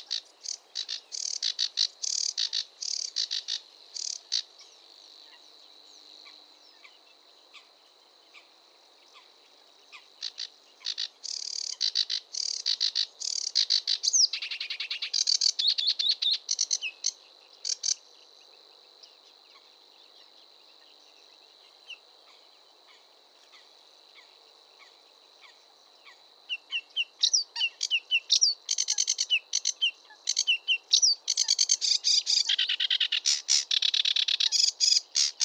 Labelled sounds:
Sedge Warbler (Acrocephalus schoenobaenus)
- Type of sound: song